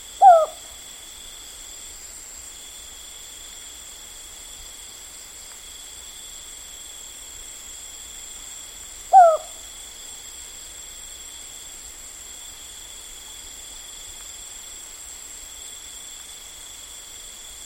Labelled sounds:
Collared Scops Owl (Otus lettia)
- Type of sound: call